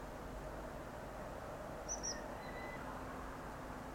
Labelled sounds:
Tree Pipit (Anthus trivialis)
- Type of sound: nocturnal flight call
- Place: Moeskroen, Henegouwen, Waals Gewest, Belgium
- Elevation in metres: 40
- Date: 2020-08-31 05:00